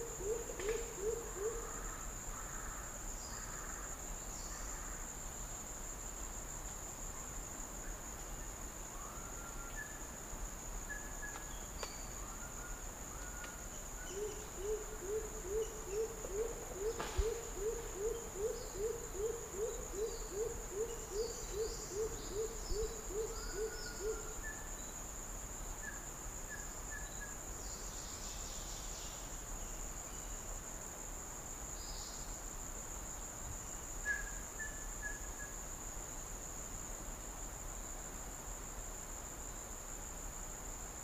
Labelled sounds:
Lemon Dove (Columba larvata)
- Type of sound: song